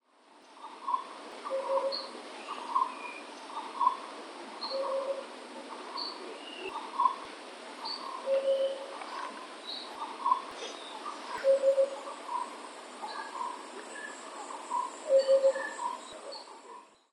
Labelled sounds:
Sunda Cuckoo (Cuculus lepidus)
- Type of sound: song
- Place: Fraser's Hill (Bishop Trail), Pahang, Malaysia
- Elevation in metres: 1300
- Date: 2024-02-29 09:30